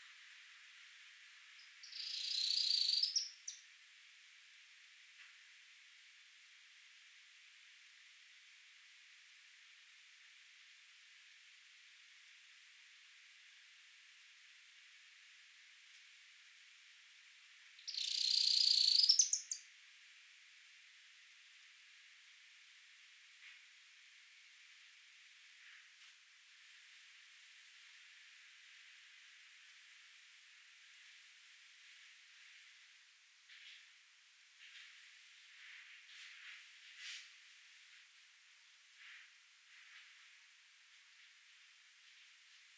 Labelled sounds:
Cream-winged Cinclodes (Cinclodes albiventris)
- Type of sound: call